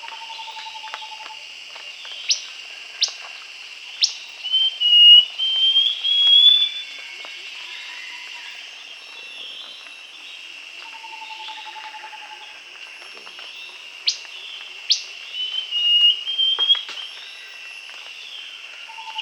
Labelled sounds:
Scaly-crowned Babbler (Malacopteron cinereum)
- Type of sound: call